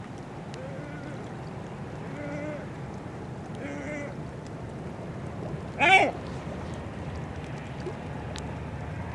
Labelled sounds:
Great Black-backed Gull (Larus marinus)
- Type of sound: flight call
- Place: Derrynafinnia, County Cork, Ireland
- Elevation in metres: 0
- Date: 2022-09-06 07:30